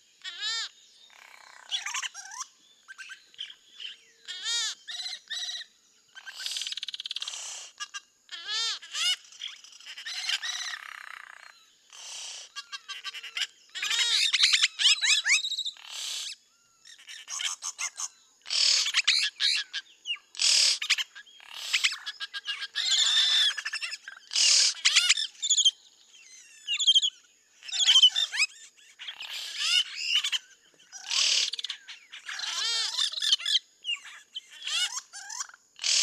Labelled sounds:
Yellow-rumped Cacique (Cacicus cela)